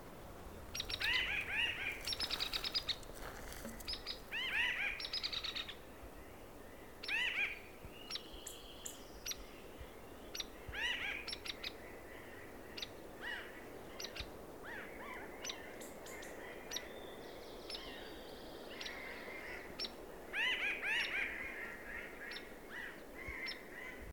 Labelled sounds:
Hairy Woodpecker (Leuconotopicus villosus)
- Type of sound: call